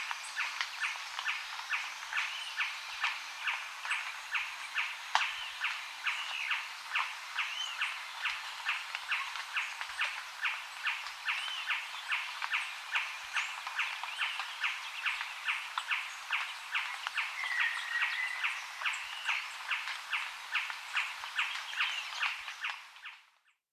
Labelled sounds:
Rufous-vented Tapaculo (Scytalopus femoralis)